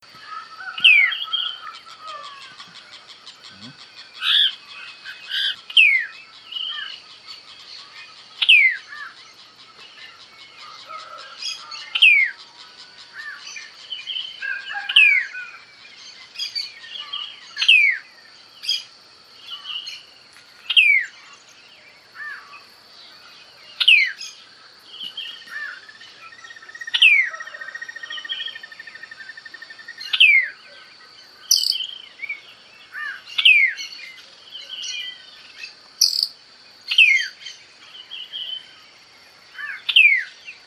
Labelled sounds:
Large Elaenia (Elaenia spectabilis)
- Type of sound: call, song
- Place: Setor Samambaia, mata seca, perto da UFG-Agronomia, Goiânia-Goiás, Brazil
- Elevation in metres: 750
- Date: 2019-10-01 6:00